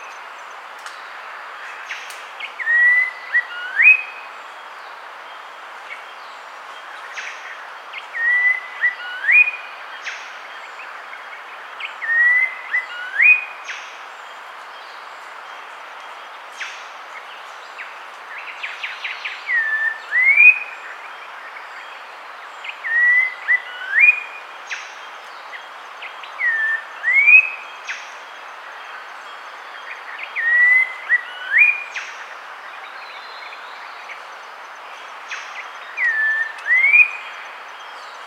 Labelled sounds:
Tanzanian Illadopsis (Illadopsis distans)
- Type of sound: song